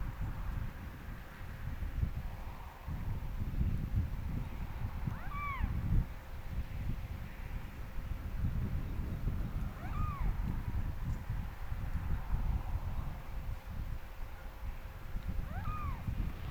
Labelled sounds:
Mute Swan (Cygnus olor)
- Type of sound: call